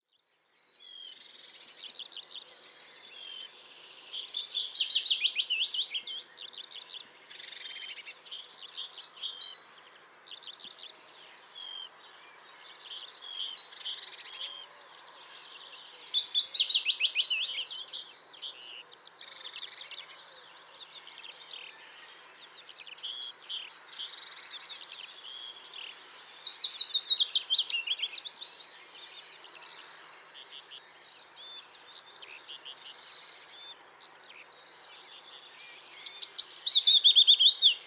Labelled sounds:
Willow Warbler (Phylloscopus trochilus)
- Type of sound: song
- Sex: male
- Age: adult
- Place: Bro, Upplands-Bro Municipality, Stockholms län, Sweden
- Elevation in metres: 10
- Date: 2021-05-22 09:30